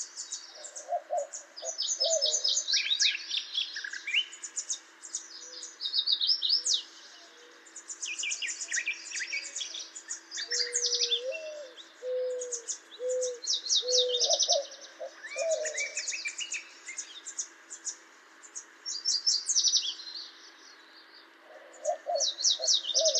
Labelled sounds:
Curve-billed Thrasher (Toxostoma curvirostre)